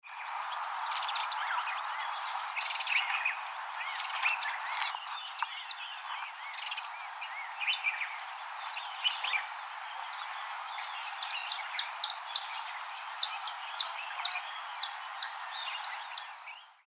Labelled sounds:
Purple-banded Sunbird (Cinnyris bifasciatus)
- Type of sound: call, song
- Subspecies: microrhynchus
- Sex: male
- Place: Gwassi Hills (western foothills), Nyanza, Kenya
- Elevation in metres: 1100
- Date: 2016-10-28 09:00